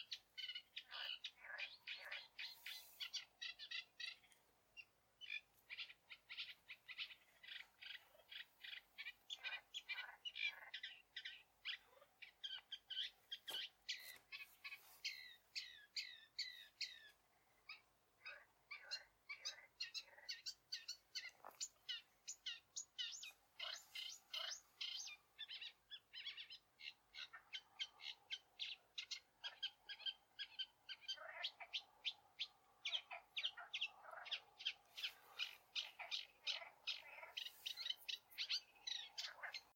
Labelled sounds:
Eurasian Reed Warbler (Acrocephalus scirpaceus)
- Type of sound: song